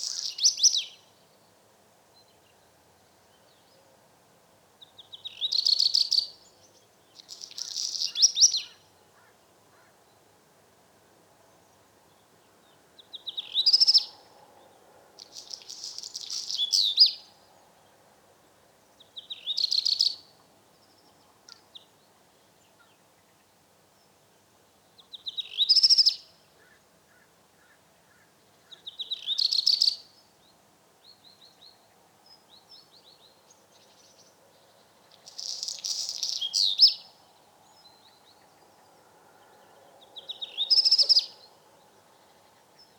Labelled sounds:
Black Redstart (Phoenicurus ochruros)
- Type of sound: song